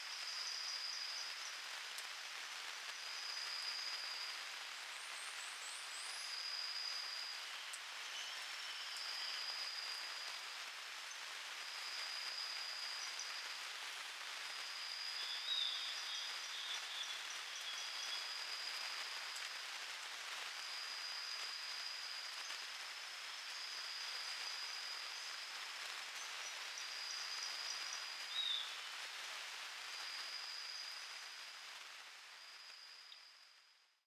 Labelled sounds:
Ochre-breasted Antpitta (Grallaricula flavirostris)
- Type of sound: call